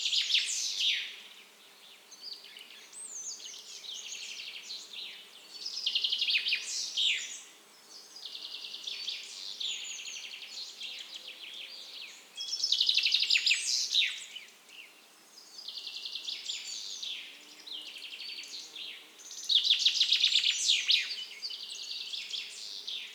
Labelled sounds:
Common Chaffinch (Fringilla coelebs)
- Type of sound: song